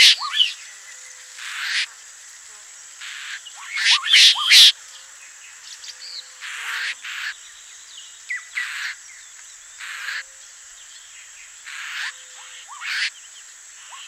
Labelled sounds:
Black-capped Donacobius (Donacobius atricapilla)